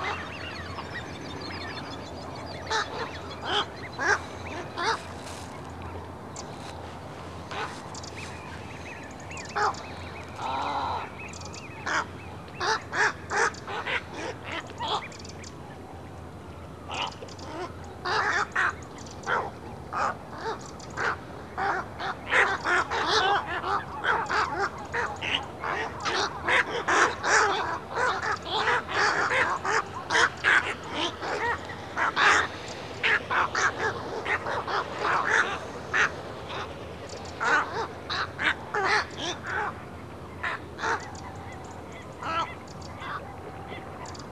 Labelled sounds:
Little Egret (Egretta garzetta)
- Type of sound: call